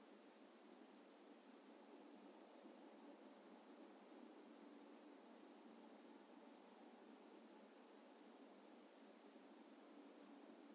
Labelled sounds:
Common Blackbird (Turdus merula)
- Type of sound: call